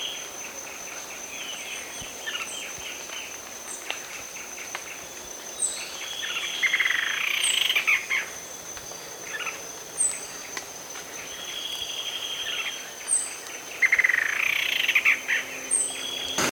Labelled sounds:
Rusty-winged Antwren (Herpsilochmus frater)
- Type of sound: song